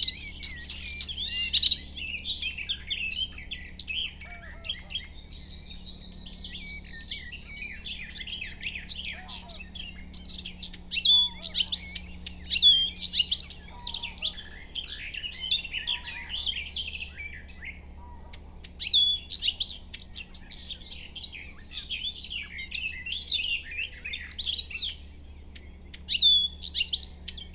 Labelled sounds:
Blyth's Reed Warbler (Acrocephalus dumetorum)
- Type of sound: song